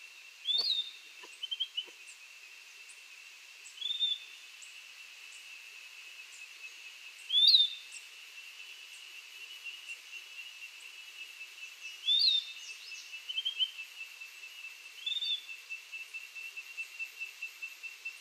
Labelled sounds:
Piratic Flycatcher (Legatus leucophaius)